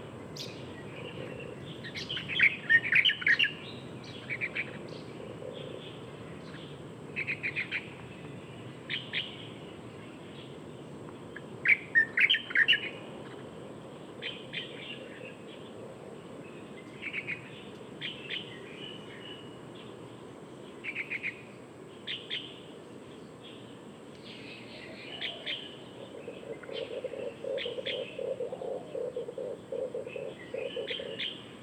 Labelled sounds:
Light-vented Bulbul (Pycnonotus sinensis)